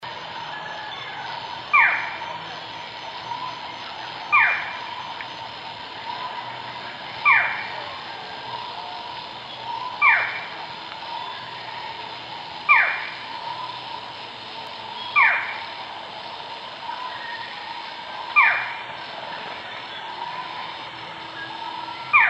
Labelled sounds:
Barred Forest Falcon (Micrastur ruficollis)
- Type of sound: song
- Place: Rio Tapajós, Apuí, Amazonas, Brazil
- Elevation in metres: 107
- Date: 2008-03-12 18:05